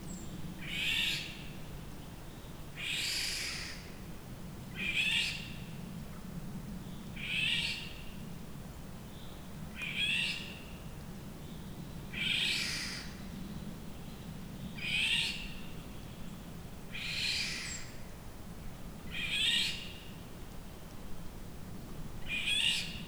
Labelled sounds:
Eurasian Golden Oriole (Oriolus oriolus)
- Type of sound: alarm call
- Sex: male
- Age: adult
- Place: Fony, Gönc District, Borsod-Abaúj-Zemplén, Hungary
- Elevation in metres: 420
- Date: 2023-06-18 10:00
- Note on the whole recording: Not modified. Deciduous forest. The bird was sitting in the canopy and alarming (possibly at my presence). Same bird as on XC858568